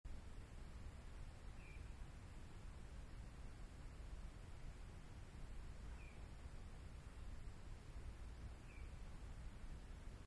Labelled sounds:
Eurasian Dotterel (Charadrius morinellus)
- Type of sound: nocturnal flight call
- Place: Holtgast (WTM), Niedersachsen, Germany
- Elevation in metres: 0
- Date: 2020-09-01 00:52
- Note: NocMig; 6 calls